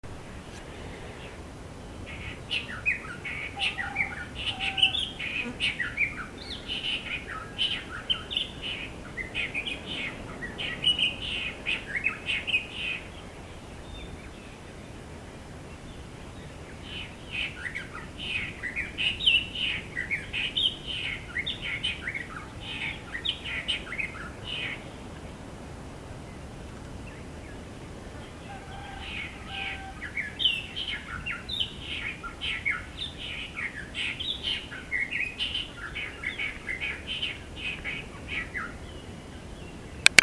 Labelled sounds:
Northern Marquesan Reed Warbler (Acrocephalus percernis)
- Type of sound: call
- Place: Taiohae, Nukuhiva, Marquesas Is., French Polynesia, France
- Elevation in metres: 10
- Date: 2011-02-06 12:00